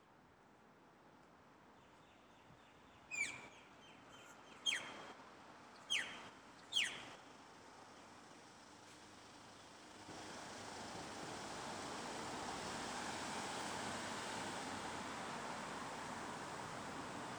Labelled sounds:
Australasian Figbird (Sphecotheres vieilloti)
- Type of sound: song